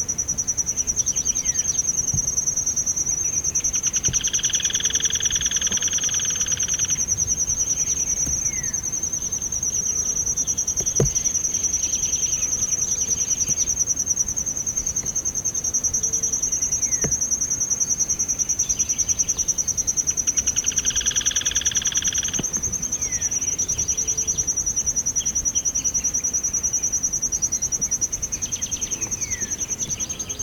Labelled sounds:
Yellow-chinned Spinetail (Certhiaxis cinnamomeus)
- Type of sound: song